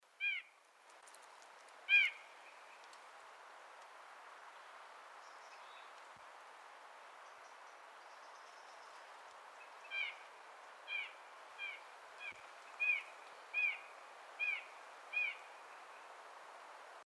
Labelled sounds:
White-breasted Nuthatch (Sitta carolinensis)
- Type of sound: call
- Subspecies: aculeata
- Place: Arrastre Creek at 2N02, San Bernardino Mountains, California, United States
- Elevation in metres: 2100
- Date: 2000-05-24 09:20